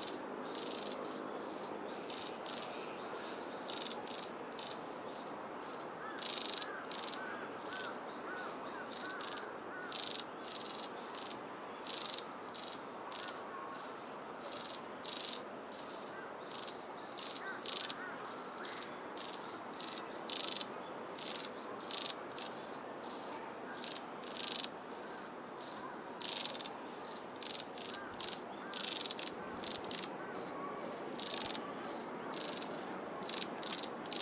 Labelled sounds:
Long-tailed Tit (Aegithalos caudatus)
- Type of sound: call